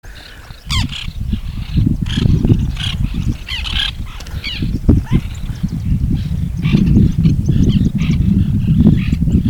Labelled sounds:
White-winged Tern (Chlidonias leucopterus)
- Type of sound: alarm call, flight call
- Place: Spasskiy rayon, Primorskiy kray, Russian Federation
- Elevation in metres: 70
- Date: 2015-05-24 10:00